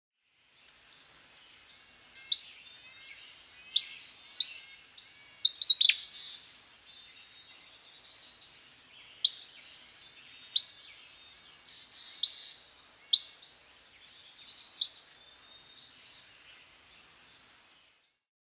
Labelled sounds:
American Dusky Flycatcher (Empidonax oberholseri)
- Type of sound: call
- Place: Chapman Saddle Rd, Sierra County, California, United States
- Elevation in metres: 1700
- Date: 2022-05-23 05:38